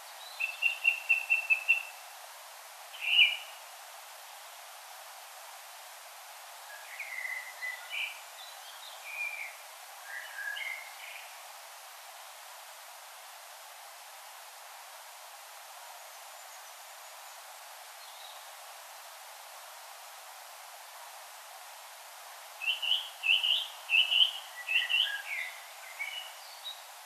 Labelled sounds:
Song Thrush (Turdus philomelos)
- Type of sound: song